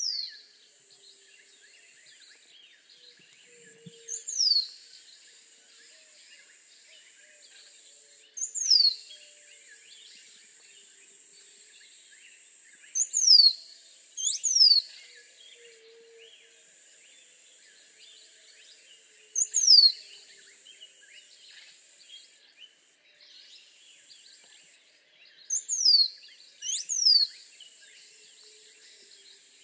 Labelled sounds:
Rose-throated Becard (Pachyramphus aglaiae)
- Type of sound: dawn song